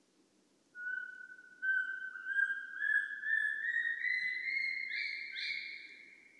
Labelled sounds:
Eurasian Pygmy Owl (Glaucidium passerinum)
- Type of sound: song
- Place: Bäcksjön, Umeå, Västerbottens län, Sweden
- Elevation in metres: 70
- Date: 2018-08-15 21:30
- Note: Autumn "song"